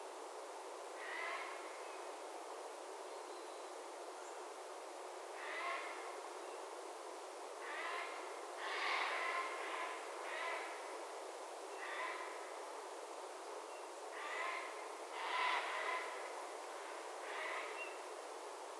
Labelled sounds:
Eurasian Jay (Garrulus glandarius)
- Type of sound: alarm call
- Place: Stadtwald Augsburg, WEST OF LANGES GERÄUMT, Germany
- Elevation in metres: 500
- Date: 2015-08-14 08:00
- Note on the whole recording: " adult {?} " -- in mixed forest -- ... - sound was trapped -